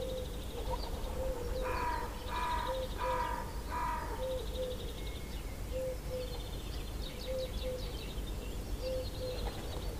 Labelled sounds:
Carrion Crow (Corvus corone)
- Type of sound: call
- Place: Roosendaal, Roosendaal, Noord-Brabant, Netherlands
- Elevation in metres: 10
- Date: 2020-04-19 06:50